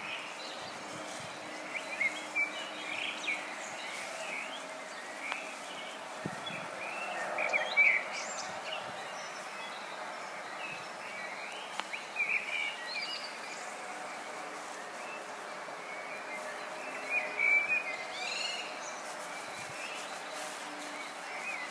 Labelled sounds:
Common Blackbird (Turdus merula)
- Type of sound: song